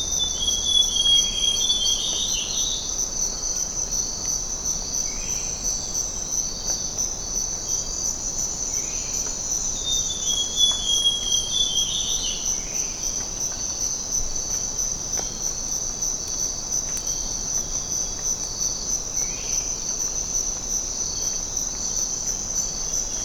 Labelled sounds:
Amazonian Grosbeak (Cyanoloxia rothschildii)
- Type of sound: song